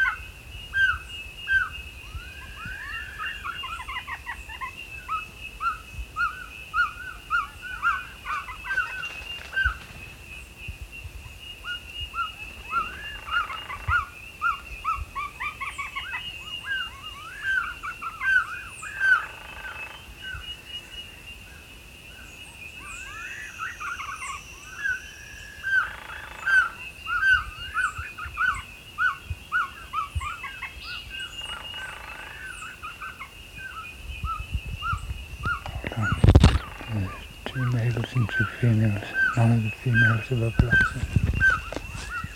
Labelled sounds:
Masked Trogon (Trogon personatus)
- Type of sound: females